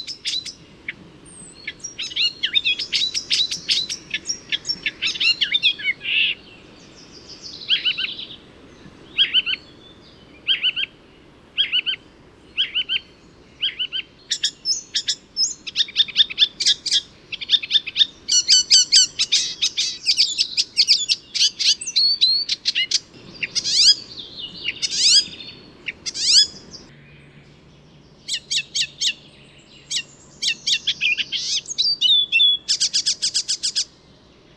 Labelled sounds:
Icterine Warbler (Hippolais icterina)
- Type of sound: song